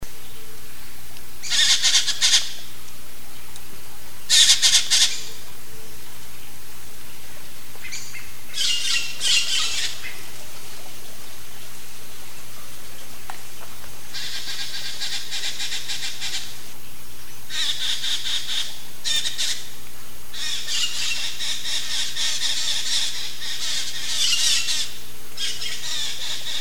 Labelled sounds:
San Blas Jay (Cyanocorax sanblasianus)
- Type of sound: call
- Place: Barranca El Choncho, Jalisco, Mexico
- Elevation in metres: 250
- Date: 2001-02-16 7:55
- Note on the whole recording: Scolds from group of about 8 individuals. Mostly about 4 m up in semi-evergreen tropical woodland